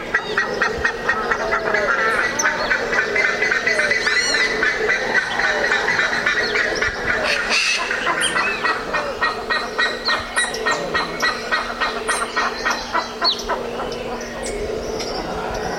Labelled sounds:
Buff-necked Ibis (Theristicus caudatus)
- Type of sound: song